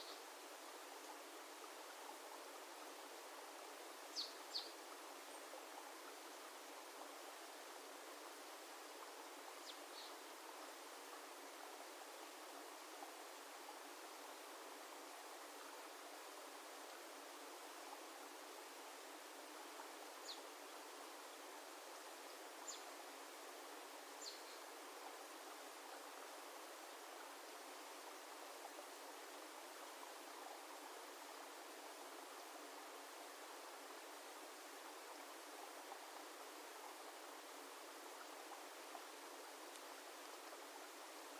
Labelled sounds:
Marsh Tit (Poecile palustris)
- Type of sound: call